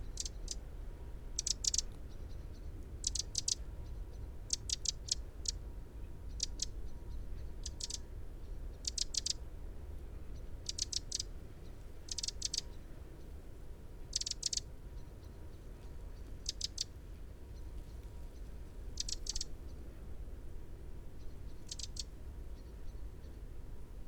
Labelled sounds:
Eurasian Wren (Troglodytes troglodytes)
- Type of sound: call